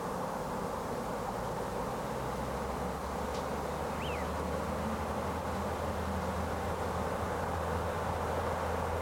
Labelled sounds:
Eurasian Wigeon (Mareca penelope)
- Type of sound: nocturnal flight call
- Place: Rochefort, Namur, Wallonie, Belgium
- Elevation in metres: 240
- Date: 2022-11-12 21:30